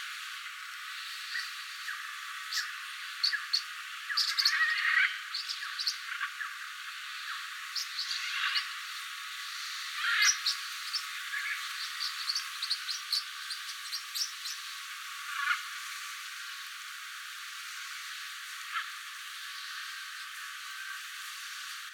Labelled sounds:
Turquoise-winged Parrotlet (Forpus spengeli)
- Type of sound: call